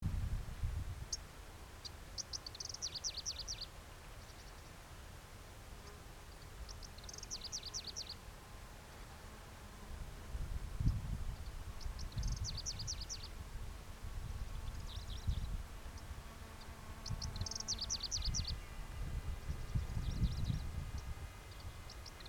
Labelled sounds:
Middendorff's Grasshopper Warbler (Helopsaltes ochotensis)
- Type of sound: call, song
- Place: Noglikskiy Rayon, Sakhalin Oblast, Russian Federation
- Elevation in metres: 10
- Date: 2019-07-20 08:00